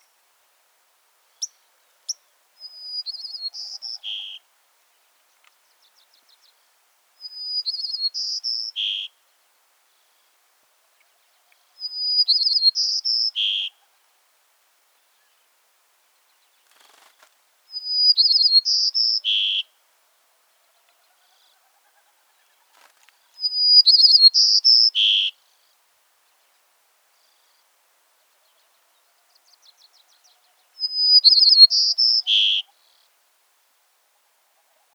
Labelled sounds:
White-crowned Sparrow (Zonotrichia leucophrys)